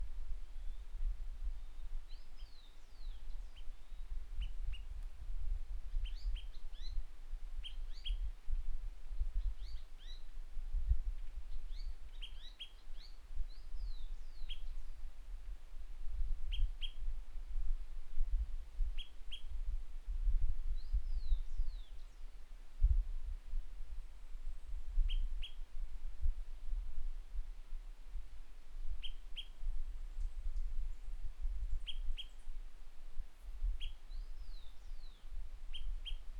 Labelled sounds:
Smoke-colored Pewee (Contopus fumigatus)
- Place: Villamaría, Caldas, Colombia
- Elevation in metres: 2500
- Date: 2021-02-26 08:30